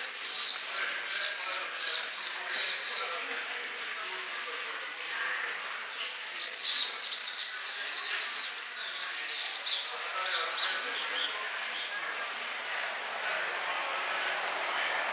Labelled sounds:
Pallid Swift (Apus pallidus)